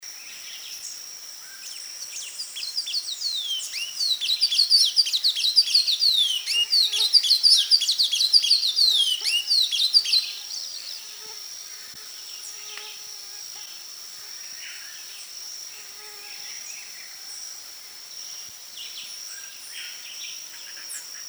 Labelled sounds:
Azure-shouldered Tanager (Thraupis cyanoptera)
- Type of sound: song
- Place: Ubatuba, SP. Folha Seca, Brazil
- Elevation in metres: 10
- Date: 1997-12-13 08:30